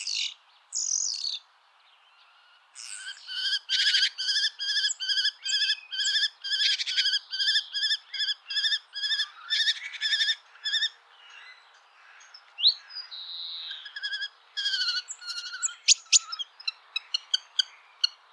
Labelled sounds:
Common Kestrel (Falco tinnunculus)